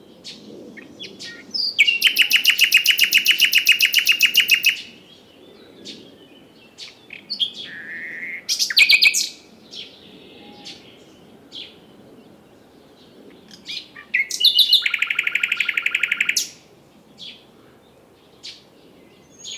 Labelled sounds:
Common Nightingale (Luscinia megarhynchos)
- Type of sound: song